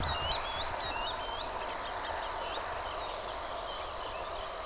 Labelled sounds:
Green Sandpiper (Tringa ochropus)
- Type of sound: flight call
- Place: Gmina Żytno (near Ewina), radomszczański, województwo łódzkie, Poland
- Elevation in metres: 220
- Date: 2019-06-08 05:00